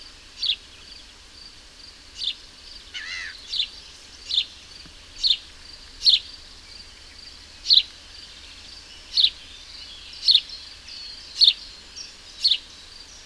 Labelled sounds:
House Sparrow (Passer domesticus)
- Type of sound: song
- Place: Saint-Michel-en-Brenne, Indre, Centre-Val de Loire, France
- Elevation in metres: 90
- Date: 2017-06-18 07:00